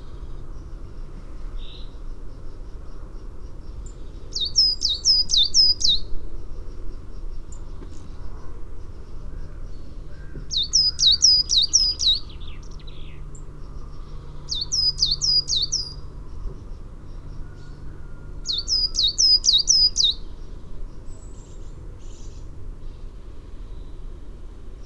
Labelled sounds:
Coal Tit (Periparus ater)
- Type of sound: song